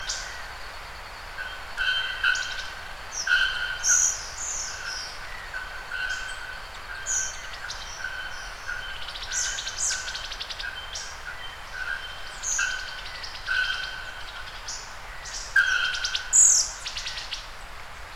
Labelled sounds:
Olive-green Tanager (Orthogonys chloricterus)
- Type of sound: call
- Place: Ubatuba - Fazenda Capricornio, Sao Paulo, Brazil
- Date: 2004-08-14 08:30
- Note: ID certainty 100%. (Archiv. tape 336 side B track 3 seq. A)